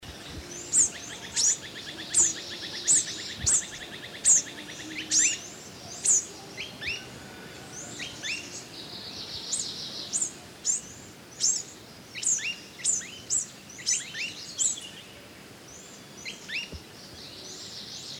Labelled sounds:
Rufous-chested Tanager (Thlypopsis ornata)
- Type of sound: dawn song
- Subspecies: media
- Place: Loja: Bosque de Hanne, 2 km WSW Utuana, Ecuador
- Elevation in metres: 2450
- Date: 2000-04-21